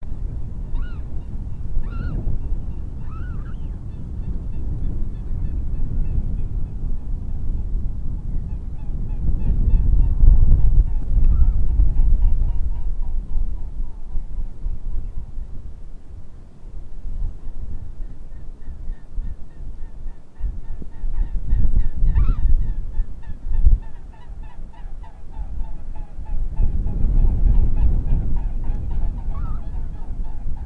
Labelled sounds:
Mute Swan (Cygnus olor)
- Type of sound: flight call
- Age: juvenile
- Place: Gmina Łęki Szlacheckie (near Kuźnica Żerechowska), piotrkowski, województwo łódzkie, Poland
- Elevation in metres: 200
- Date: 2019-11-16 10:00
- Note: Two young individuals flying low over the water